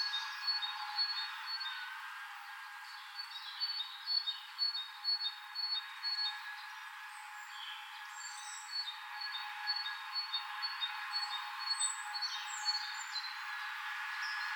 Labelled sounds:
Great Tit (Parus major)
- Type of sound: call